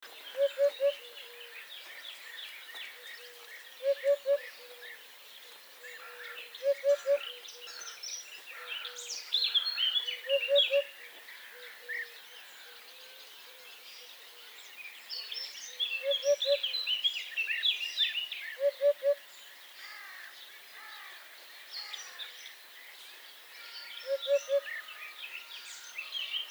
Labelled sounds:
Eurasian Hoopoe (Upupa epops)
- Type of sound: call, song
- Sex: female, male
- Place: Betzental (near Ihringen), Breisgau-Hochschwarzwald, Freiburg, Baden-Württemberg, Germany
- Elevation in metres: 240
- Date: 2020-05-20 05:39
- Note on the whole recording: two Hoopoes in a vine-and fruityard near an old vineyard-cabin prepared with a hole to fly in. One of them sits long time in a big walnut tree. From 00:36 aggressive hissing-like calls. Bee-eaters are overflying